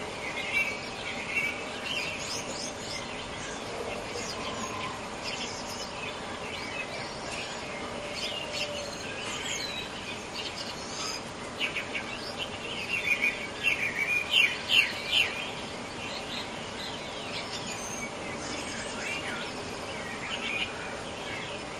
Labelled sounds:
Song Thrush (Turdus philomelos)
- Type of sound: song